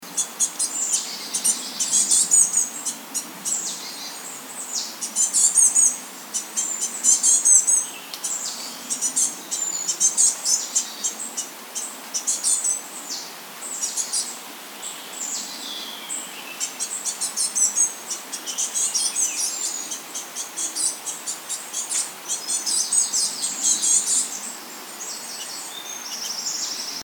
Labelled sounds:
Coal Tit (Periparus ater)
- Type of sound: begging call, call
- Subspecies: britannicus
- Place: Acres Down, New Forest, Hampshire, England, United Kingdom
- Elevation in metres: 60
- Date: 2016-06-16 15:50